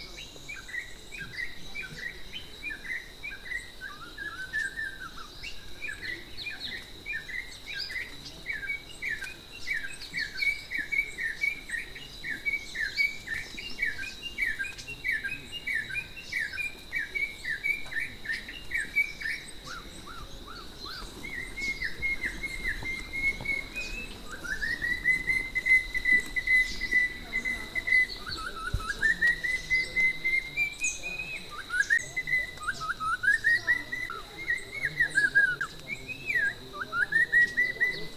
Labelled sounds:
Snowy-crowned Robin-Chat (Cossypha niveicapilla)
- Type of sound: song